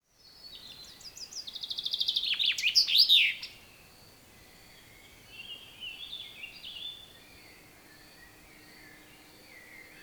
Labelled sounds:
Common Chaffinch (Fringilla coelebs)
- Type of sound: song
- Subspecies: coelebs
- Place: Termes, Lozère, Languedoc-Roussillon Midi-Pyrénées, France
- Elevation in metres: 1100
- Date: 2016-06-03 21:15